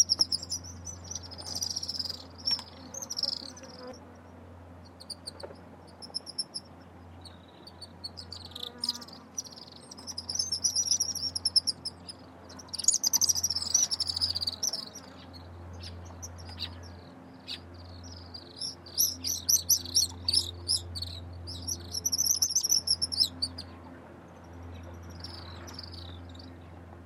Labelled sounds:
Little Swift (Apus affinis)
- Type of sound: flight call